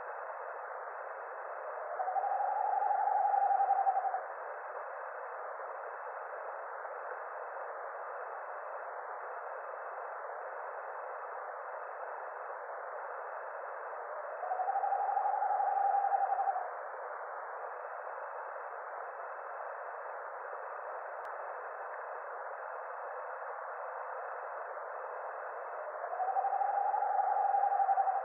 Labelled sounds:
Tawny Owl (Strix aluco)
- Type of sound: call